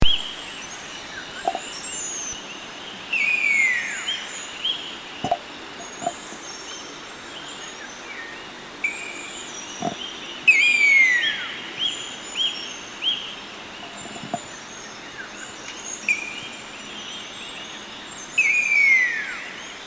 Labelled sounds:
Great Eared Nightjar (Lyncornis macrotis)
- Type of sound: flight call
- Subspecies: macropterus
- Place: Sulawesi, Lore Lindu, Danau Tambing, Indonesia
- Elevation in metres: 1700
- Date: 2013-09-13 05:30
- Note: The main call is preceded by a very brief isolated note (app. 2.5sec before)